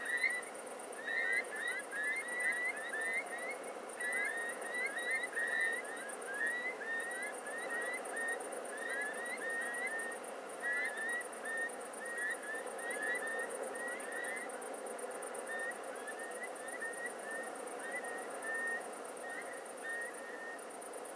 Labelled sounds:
Eurasian Curlew (Numenius arquata)
- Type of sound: nocturnal flight call